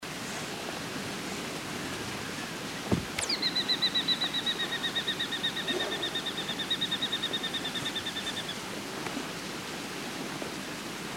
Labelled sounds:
Paramillo Tapaculo (Scytalopus canus)
- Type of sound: song
- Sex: female
- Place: Antioquia: Páramo de Frontino camp 1, Colombia
- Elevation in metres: 3500
- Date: 2004-08-10 6:00
- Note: Tape ref. A 33